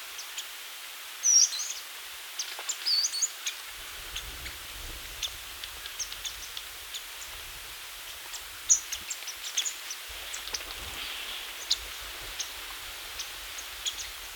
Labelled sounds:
Varied Sittella (Daphoenositta chrysoptera)